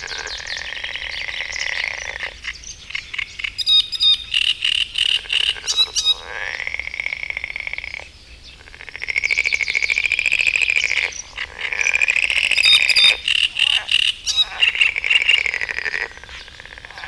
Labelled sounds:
Marsh Frog (Pelophylax ridibundus)
- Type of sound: advertisement call